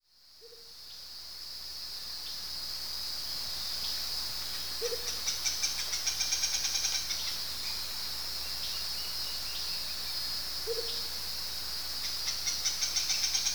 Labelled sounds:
Lineated Foliage-gleaner (Syndactyla subalaris)
- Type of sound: song
- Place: Bremen-Quebrada Guaguas, Vereda Cruces, Filandia, Quindío, Colombia
- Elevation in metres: 1910
- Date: 2008-01-11 05:55